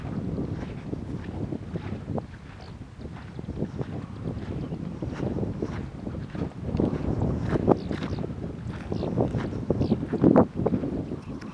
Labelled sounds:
Hume's Short-toed Lark (Calandrella acutirostris)
- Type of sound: call
- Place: Paharpur, Bardhaman, West Bengal, India
- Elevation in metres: 60
- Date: 2017-03-26 10:36